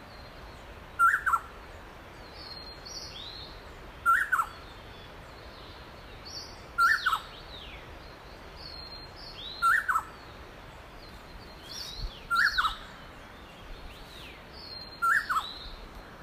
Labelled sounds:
Black-necklaced Scimitar Babbler (Erythrogenys erythrocnemis)
- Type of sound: song